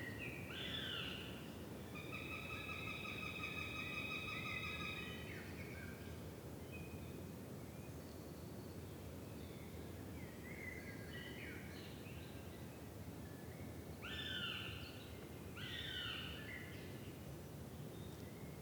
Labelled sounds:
Northern Goshawk (Accipiter gentilis)